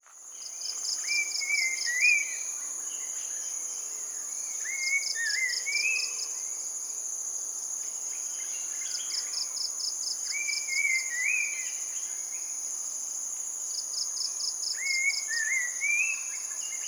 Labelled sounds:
Abbott's Babbler (Malacocincla abbotti)
- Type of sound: song
- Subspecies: olivacea
- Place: Johor Bahru District (near Johor Bahru), Johor, Malaysia
- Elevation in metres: 0
- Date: 2023-08-06 08:00